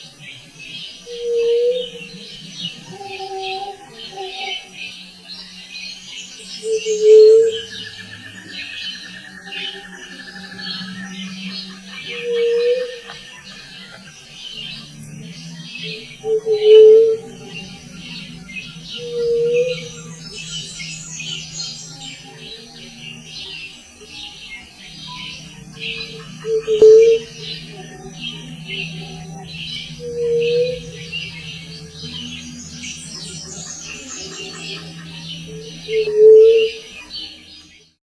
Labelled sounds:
White-tipped Dove (Leptotila verreauxi)
- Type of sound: song